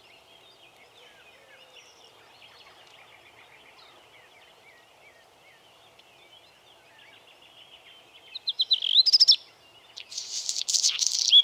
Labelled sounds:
Black Redstart (Phoenicurus ochruros)
- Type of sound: song